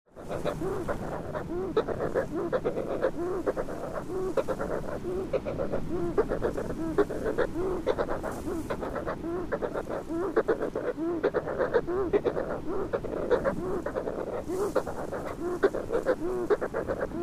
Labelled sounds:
Short-tailed Shearwater (Ardenna tenuirostris)
- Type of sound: call
- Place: The Neck Rookery, Bruny, Tasmania, Australia
- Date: 2023-10-30 20:00